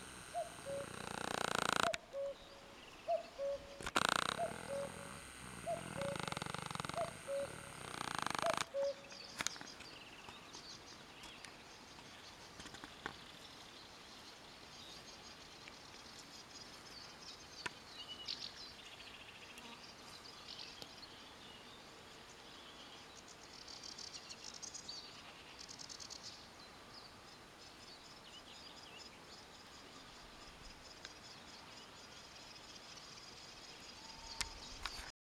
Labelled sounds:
Common Cuckoo (Cuculus canorus)
- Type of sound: song